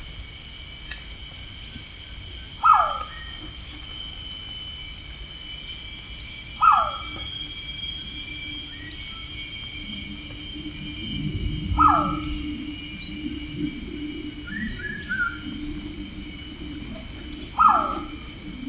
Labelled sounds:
Malayan Banded Pitta (Hydrornis irena)
- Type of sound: call
- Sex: male
- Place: Johor, Panti Forest Reserve, Bunker Trail, Malaysia
- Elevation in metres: 30
- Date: 2018-06-18 14:30
- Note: Recorded using iPhone 6. Amplified & noise reduction applied using Audacity